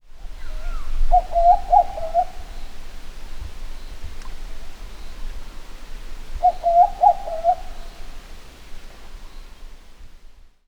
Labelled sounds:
Bar-shouldered Dove (Geopelia humeralis)
- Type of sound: song
- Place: Judbarra / Gregory National Park (near Gregory), Victoria - Daly Shire, Northern Territory, Australia
- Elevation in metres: 50
- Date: 2014-07-14 17:00